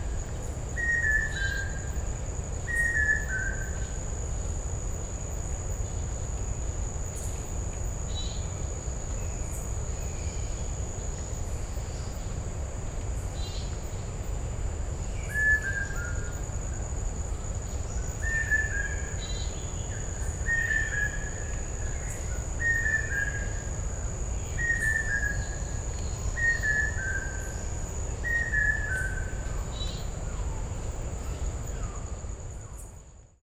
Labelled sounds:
White-crowned Cuckoo (Cacomantis leucolophus)
- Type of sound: song